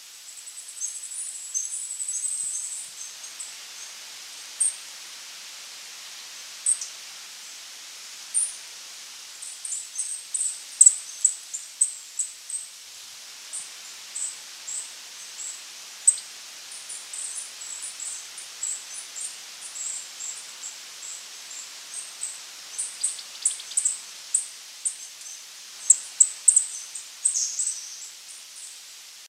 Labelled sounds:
Pearled Treerunner (Margarornis squamiger)